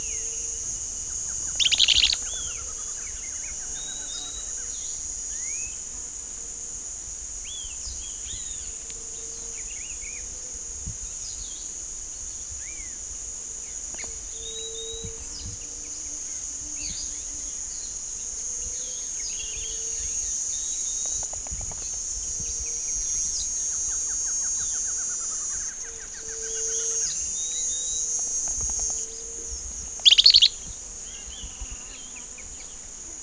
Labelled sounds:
Tawny-crowned Pygmy Tyrant (Euscarthmus meloryphus)
- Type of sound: song
- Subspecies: fulviceps
- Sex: female, male
- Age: adult
- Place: Quebrada Upaquihua (Tarapoto) San Martin, Peru
- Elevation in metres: 420
- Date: 2022-11-08 06:30